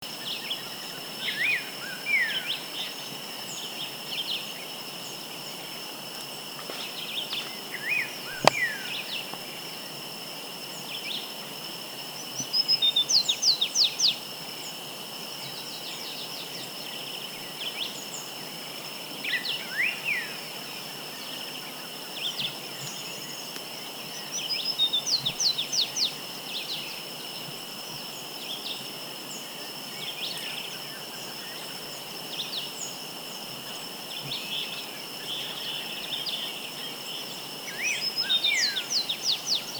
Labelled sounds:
Black-throated Grosbeak (Saltator fuliginosus)
- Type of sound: song
- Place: Alagoinhas, Bahia, Brazil
- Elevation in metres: 150
- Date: 2014-03-21 06:00